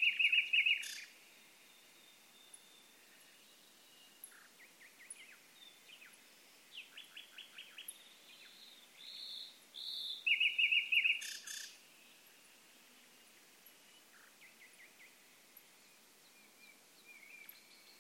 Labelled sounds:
Common Nightingale (Luscinia megarhynchos)
- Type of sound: song